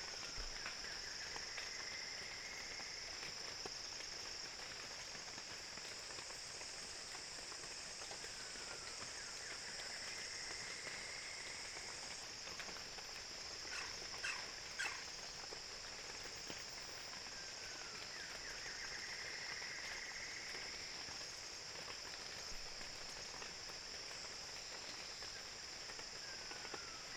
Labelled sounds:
Wilson's Bird-of-paradise (Diphyllodes respublica)
- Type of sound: song